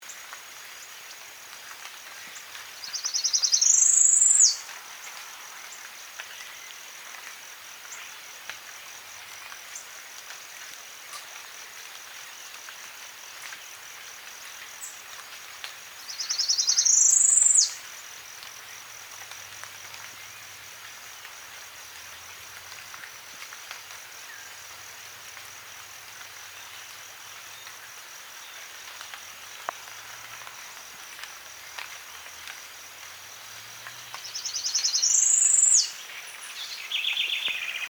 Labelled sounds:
Tropical Parula (Setophaga pitiayumi)
- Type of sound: song
- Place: Reserva Ecológica de Guapi Açu (REGUA), RJ, Brazil
- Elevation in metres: 30
- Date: 2017-11-05 11:00
- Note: About 40ft away in early successional Atlantic ran forest